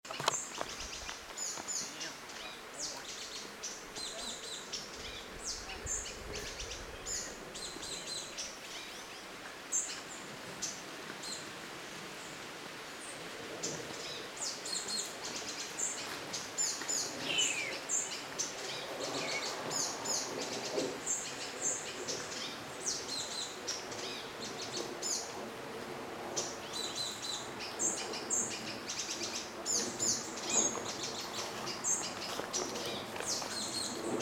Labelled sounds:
Black-goggled Tanager (Trichothraupis melanops)
- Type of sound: song
- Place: Parque Florestal Quedas do Rio Bonito, Brazil
- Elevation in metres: 1
- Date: 2012-05-20